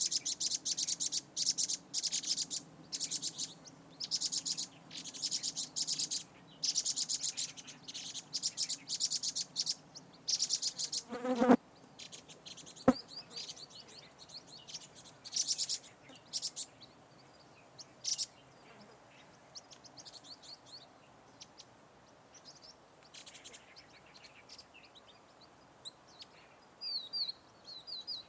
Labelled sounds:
Vinous-throated Parrotbill (Sinosuthora webbiana)
- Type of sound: call